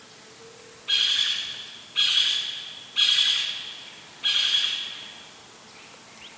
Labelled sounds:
Golden-cheeked Woodpecker (Melanerpes chrysogenys)
- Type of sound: call
- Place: Barranca el Choncho, Jalisco, Mexico
- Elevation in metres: 200
- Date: 2002-03-29 09:00
- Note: ID certainty 100%. (Archiv. tape 143 side B track 35 seq. A)